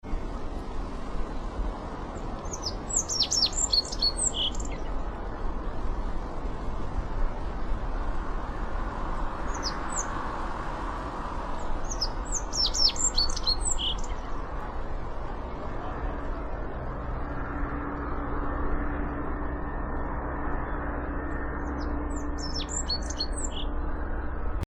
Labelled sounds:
Rock Bunting (Emberiza cia)
- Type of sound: song
- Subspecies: cia
- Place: monetier les bains, France
- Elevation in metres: 1700
- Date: 2007-05-20
- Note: car sound in the back